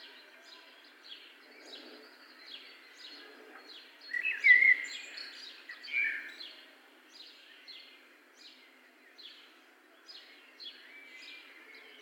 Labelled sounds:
Common Blackbird (Turdus merula)
- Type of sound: song